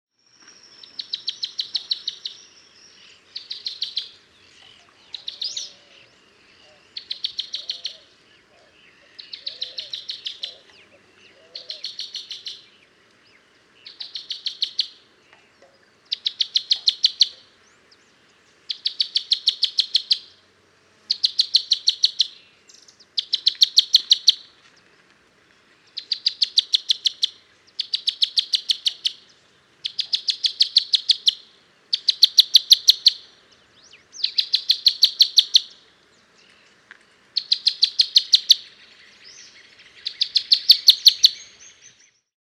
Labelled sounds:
Chaco Earthcreeper (Tarphonomus certhioides)
- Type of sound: song
- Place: San Jose de las Salinas, Córdoba, Argentina
- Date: 2013-10-11 06:30